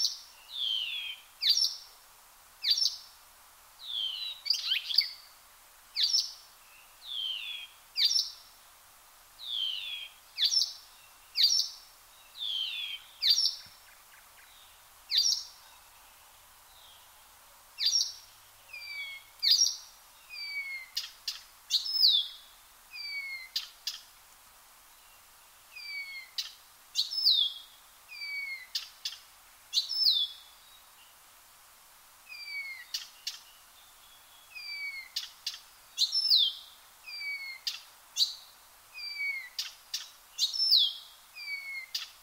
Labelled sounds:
Blyth's Reed Warbler (Acrocephalus dumetorum)